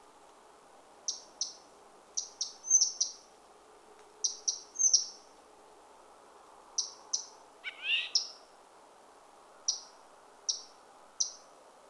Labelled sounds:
Blyth's Reed Warbler (Acrocephalus dumetorum)